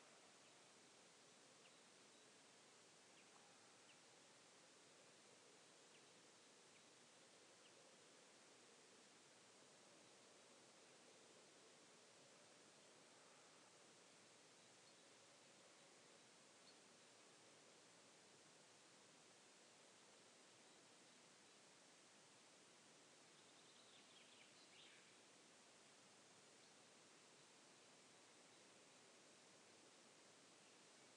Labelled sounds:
Eurasian Three-toed Woodpecker (Picoides tridactylus)
- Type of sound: drumming